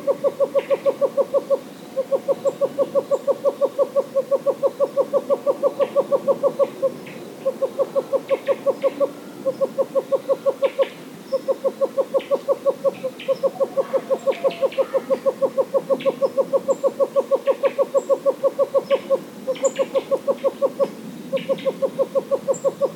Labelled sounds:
Western Screech Owl (Megascops kennicottii)